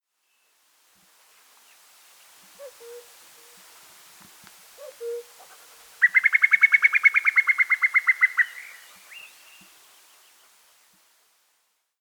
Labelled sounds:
Common Cuckoo (Cuculus canorus)
- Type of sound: flight call
- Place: Malga San Giorgio, Lessinia, Verona, Veneto, Italy
- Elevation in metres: 1500
- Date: 2013-05-12 09:30